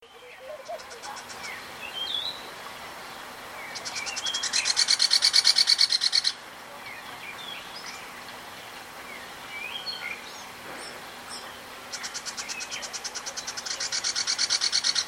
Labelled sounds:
Cardinal Woodpecker (Dendropicos fuscescens)
- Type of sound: call
- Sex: male
- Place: Graaff-Reinet, Western District, Eastern Cape, South Africa
- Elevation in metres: 750
- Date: 2017-11-13 09:30
- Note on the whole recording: Male at mouth of nest hole seemingly calling female who responded by joining him